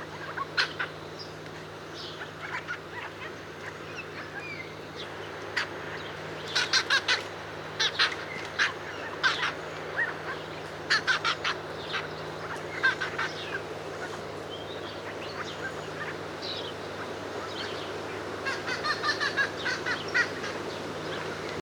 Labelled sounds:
Grey-crowned Babbler (Pomatostomus temporalis)
- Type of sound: Call
- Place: near Deniliquin, Australia
- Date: 2011-12-19 10:09